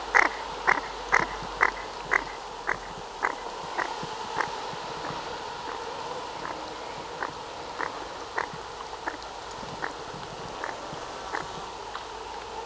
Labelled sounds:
Barrow's Goldeneye (Bucephala islandica)
- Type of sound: alarm call
- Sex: female
- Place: Skútustaðir, Northeastern Region, Iceland
- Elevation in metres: 280
- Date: 2018-07-31 06:00